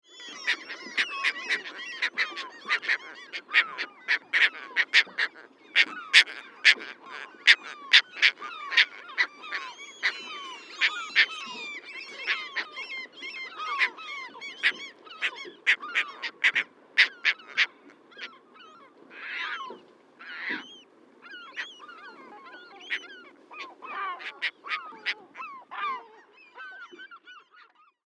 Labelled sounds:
Caspian Tern (Hydroprogne caspia)
- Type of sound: alarm call
- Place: Lake Vänern, Västra Götaland, Sweden
- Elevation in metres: 40
- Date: 2018-07-16 19:28